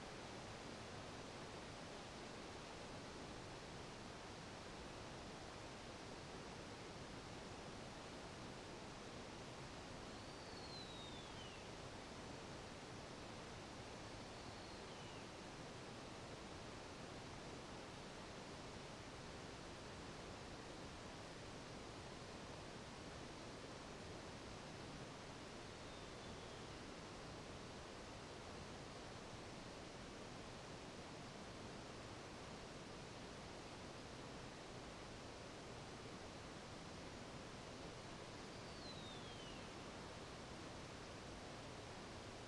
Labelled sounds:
Tawny Fish Owl (Ketupa flavipes)
- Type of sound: call